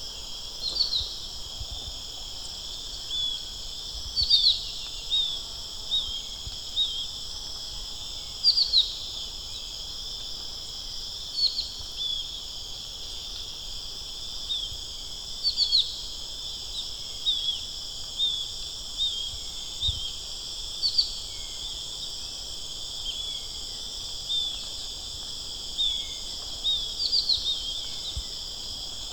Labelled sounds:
Red-billed Pied Tanager (Lamprospiza melanoleuca)
- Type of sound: call